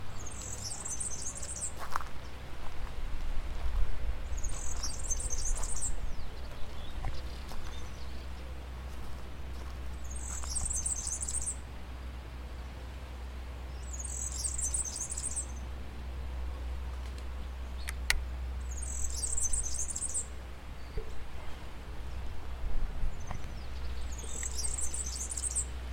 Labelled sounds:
European Serin (Serinus serinus)
- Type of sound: song, subsong
- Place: Baix Camp (near Cambrils), Tarragona, Catalunya, Spain
- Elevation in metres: 0
- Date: 2020-06-13 11:30